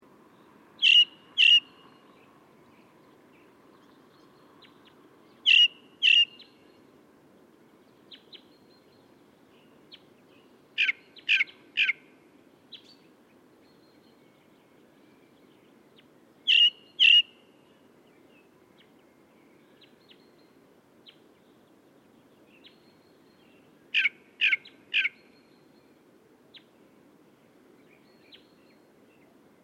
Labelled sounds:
Ring Ouzel (Turdus torquatus)
- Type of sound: song
- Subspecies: alpestris
- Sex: male
- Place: Ovcarna, Jeseniky Mts., Czech Republic
- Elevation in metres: 1300
- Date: 2009-05-01 8:40
- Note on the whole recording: Singing male sitting on the top of a spruce